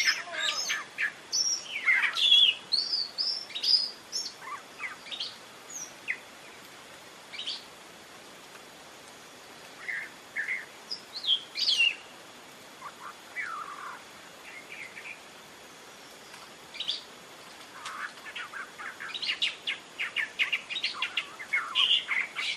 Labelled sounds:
Long-tailed Mockingbird (Mimus longicaudatus)